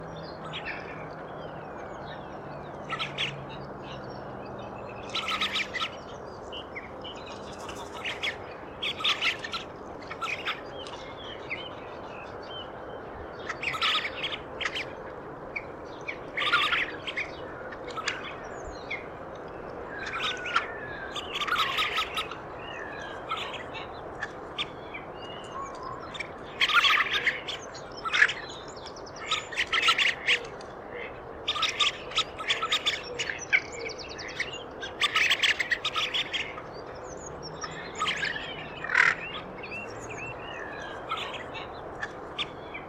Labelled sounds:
Tufted Duck (Aythya fuligula)
- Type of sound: call
- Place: Cork, Cork City, County Cork, Ireland
- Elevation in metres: 30
- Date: 2022-01-16 08:00